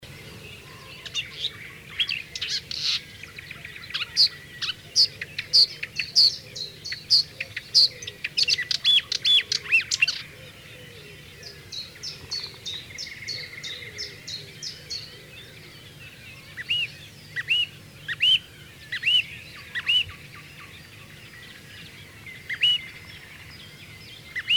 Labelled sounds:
Marsh Warbler (Acrocephalus palustris)
- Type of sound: song
- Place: Porsemosen, Denmark
- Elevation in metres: 10
- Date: 2010-06-05 06:00
- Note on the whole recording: Different individual